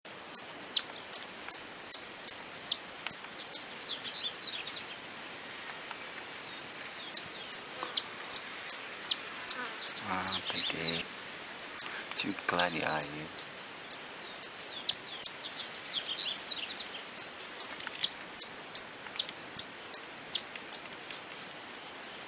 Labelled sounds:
White-vented Violetear (Colibri serrirostris)
- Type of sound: song
- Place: Brazil Araponga, Minas Gerais, Brazil
- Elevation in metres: 950
- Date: 2012-03-02 09:30